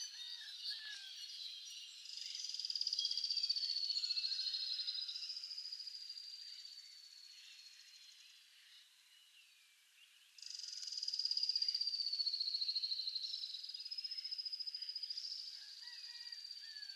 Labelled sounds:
White-striped Woodcreeper (Lepidocolaptes leucogaster)
- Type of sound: song